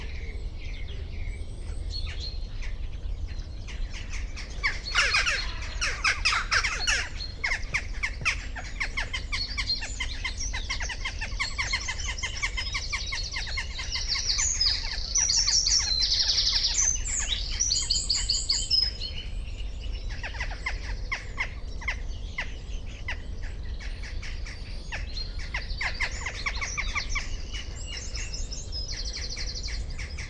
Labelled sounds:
Western Jackdaw (Coloeus monedula)
- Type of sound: call
- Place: Ireland (near Buttevant), Cork, County Cork, Ireland
- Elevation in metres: 90
- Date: 2021-03-31 9:00